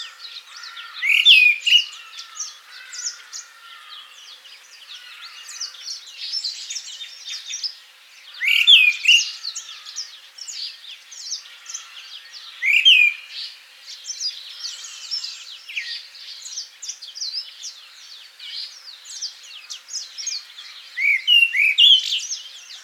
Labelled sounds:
Olive Thrush (Turdus olivaceus)
- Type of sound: song